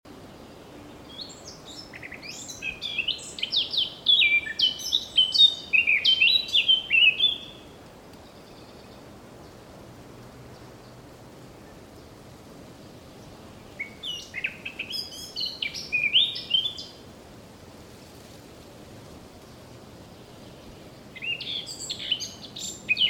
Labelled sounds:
Eurasian Blackcap (Sylvia atricapilla)
- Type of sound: song
- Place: Billuddens NR, Uppland, Sweden
- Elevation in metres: 10
- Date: 2010-06-30 8:00